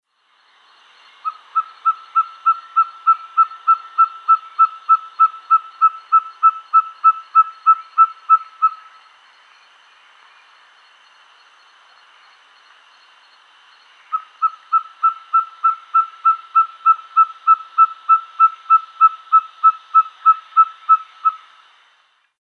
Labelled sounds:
Ferruginous Pygmy Owl (Glaucidium brasilianum)
- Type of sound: song
- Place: Puerto Peninsula, Misiones, Argentina
- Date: 1989-10-31